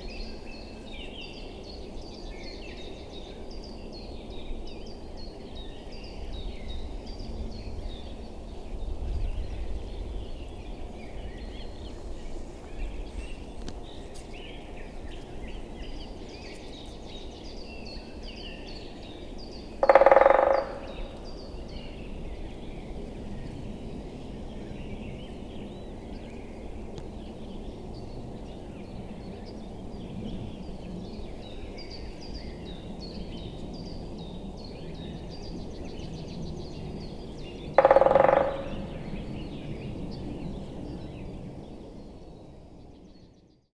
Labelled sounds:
Great Spotted Woodpecker (Dendrocopos major)
- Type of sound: drumming